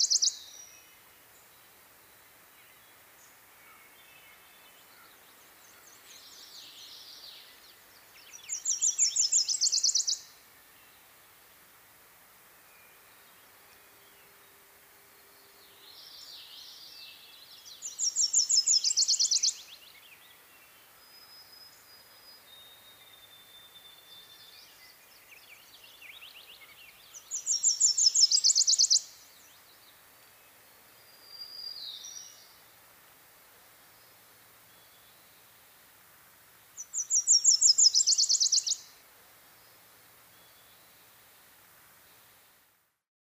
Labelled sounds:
Nashville Warbler (Leiothlypis ruficapilla)
- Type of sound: song